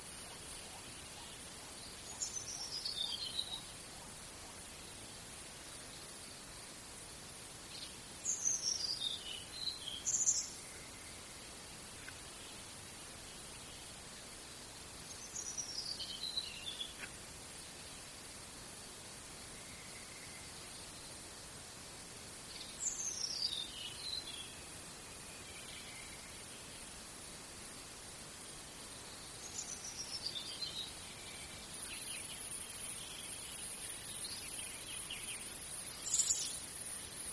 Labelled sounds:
Fulvous-chested Jungle Flycatcher (Cyornis olivaceus)
- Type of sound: song
- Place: Tapan Road, West Sumatra, Sumatra, Indonesia
- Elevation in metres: 1100
- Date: 2015-03-03 10:30